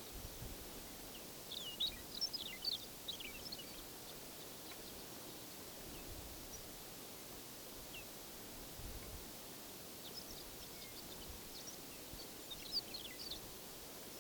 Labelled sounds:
Thick-billed Longspur (Rhynchophanes mccownii)
- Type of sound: song